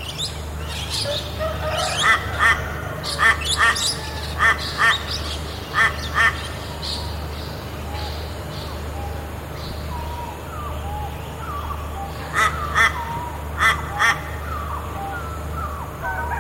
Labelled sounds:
Torresian Crow (Corvus orru)
- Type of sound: song